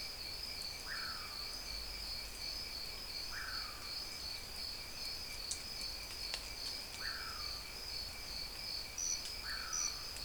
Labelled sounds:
Ocellated Poorwill (Nyctiphrynus ocellatus)
- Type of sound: song